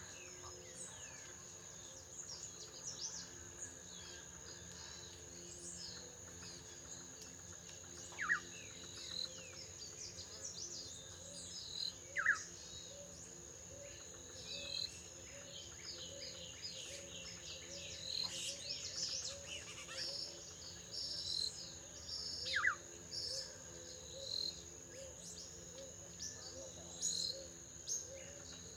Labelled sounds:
Buff-breasted Wren (Cantorchilus leucotis)